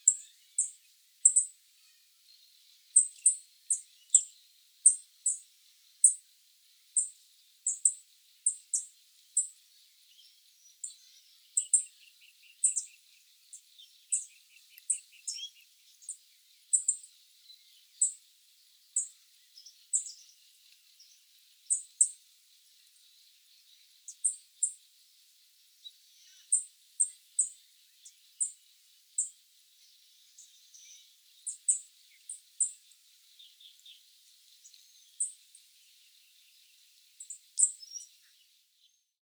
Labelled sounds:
Black-faced Bunting (Emberiza spodocephala)
- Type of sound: call